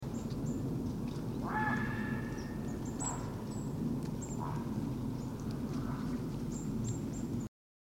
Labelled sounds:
Grey Heron (Ardea cinerea)
- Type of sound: call
- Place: Le Montellier, Ain, Auvergne-Rhône-Alpes, France
- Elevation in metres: 280
- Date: 2018-12-28 08:30